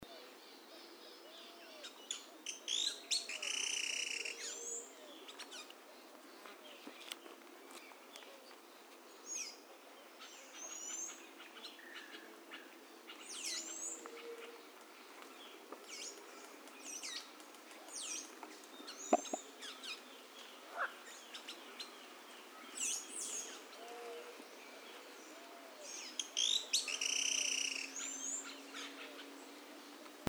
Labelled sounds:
Pale-eyed Pygmy Tyrant (Atalotriccus pilaris)
- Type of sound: song
- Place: Hato Pinero, Laguna Grande, Cojedes, Venezuela
- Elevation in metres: 70
- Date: 2008-01-26 07:55
- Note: Natural song from an individual (unseen at time of recording) about 2-3m up in deciduous woodland near water